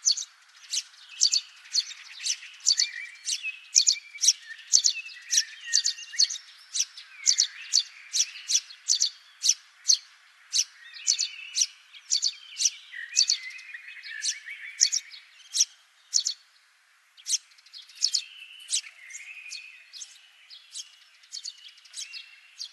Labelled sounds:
Eurasian Tree Sparrow (Passer montanus)